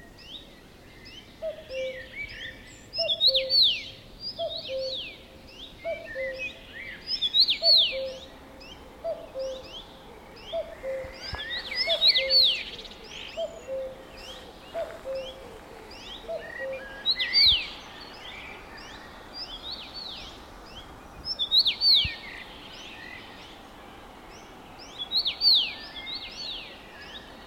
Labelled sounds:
Common Rosefinch (Carpodacus erythrinus)
- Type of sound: song